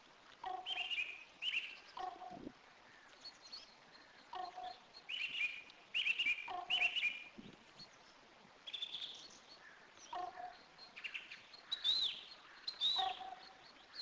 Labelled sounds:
Northern Raven (Corvus corax)
- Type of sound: call
- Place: Humphrey Head Point near Grange-Over-Sands, Cumbria, United Kingdom
- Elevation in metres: 10
- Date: 2017-03-02 08:20